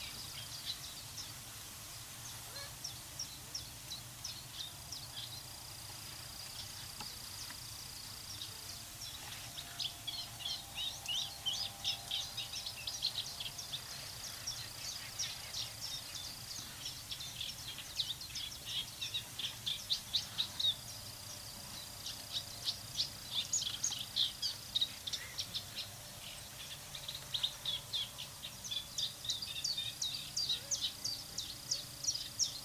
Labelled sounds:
African Reed Warbler (Acrocephalus baeticatus)
- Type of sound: song